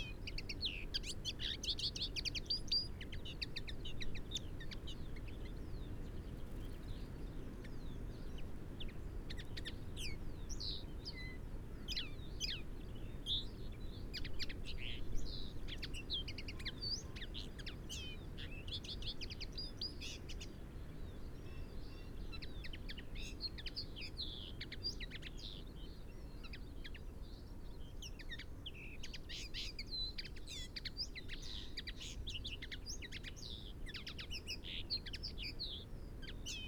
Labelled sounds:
Common Linnet (Linaria cannabina)
- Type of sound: song